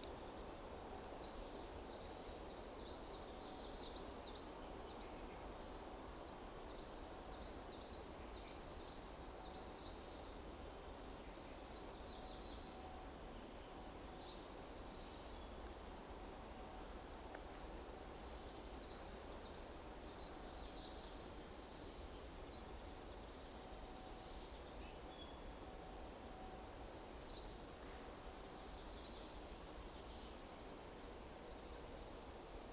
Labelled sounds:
Yellow-browed Warbler (Phylloscopus inornatus)
- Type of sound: song